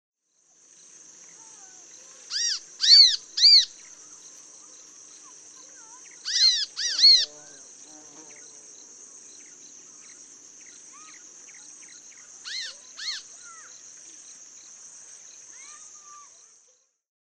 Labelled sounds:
Chirping Cisticola (Cisticola pipiens)